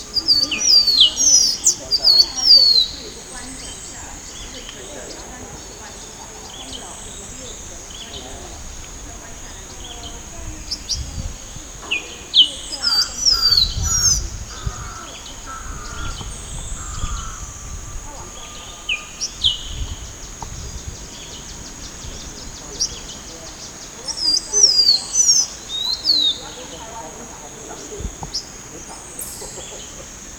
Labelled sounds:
Green Iora (Aegithina viridissima)
- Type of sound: call
- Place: Sandakan, Bahagian Sandakan, Sabah, Malaysia
- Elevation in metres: 20
- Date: 2018-07-13 08:00